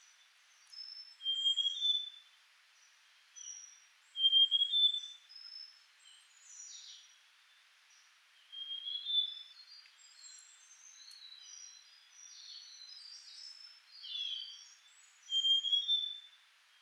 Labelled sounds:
Large Niltava (Niltava grandis)
- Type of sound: song